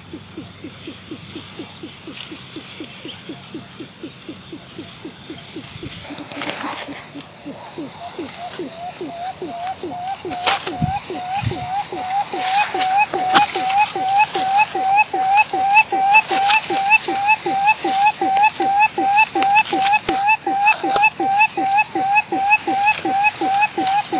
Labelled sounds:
Red-chested Flufftail (Sarothrura rufa)
- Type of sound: call